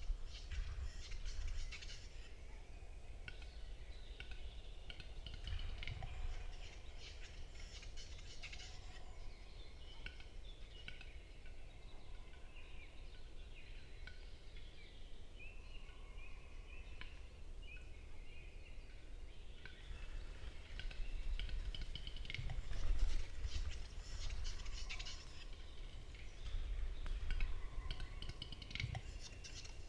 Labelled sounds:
Western Capercaillie (Tetrao urogallus)
- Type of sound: song